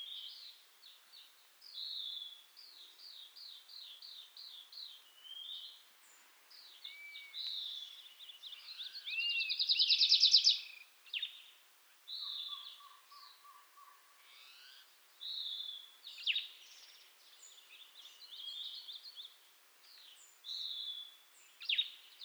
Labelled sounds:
Grace's Warbler (Setophaga graciae)